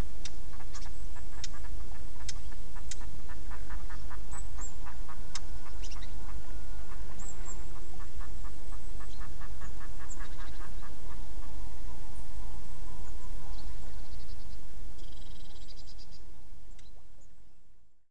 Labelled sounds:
Red-throated Loon (Gavia stellata)